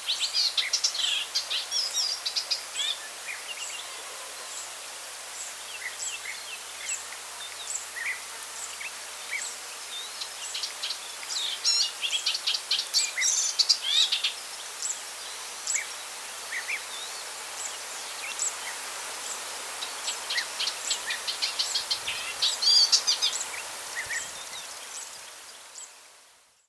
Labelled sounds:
Western Olivaceous Warbler (Iduna opaca)
- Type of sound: song